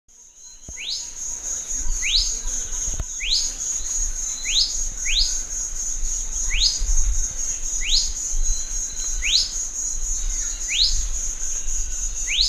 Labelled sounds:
White-tailed Warbler (Poliolais lopezi)
- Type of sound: song
- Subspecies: lopezi
- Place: Moka-Biao Trail, Bioko Sur, Equatorial Guinea
- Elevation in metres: 1600
- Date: 2016-01-30 07:30
- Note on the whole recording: Bird singing from thick vine tangles approximately two meters above the ground. eBird checklist